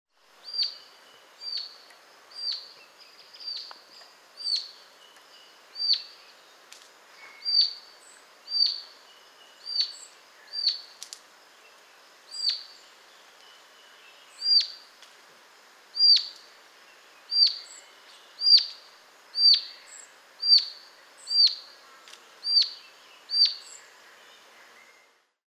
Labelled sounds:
Collared Flycatcher (Ficedula albicollis)
- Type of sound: call
- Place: Lukusuzi NP, Eastern province, Zambia
- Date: 2017-12-08 08:00